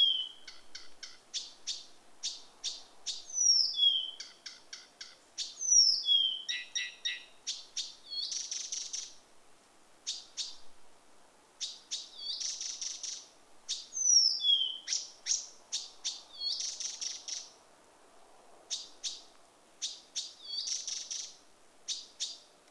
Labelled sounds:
Blyth's Reed Warbler (Acrocephalus dumetorum)